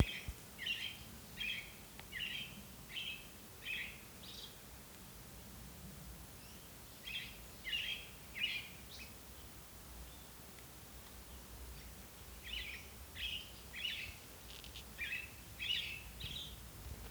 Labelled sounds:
American Robin (Turdus migratorius)
- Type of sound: song
- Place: Villanueva Municipality, Zacatecas, Mexico
- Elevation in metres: 2400
- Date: 2019-04-28 09:30
- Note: Suspect some kind of tanager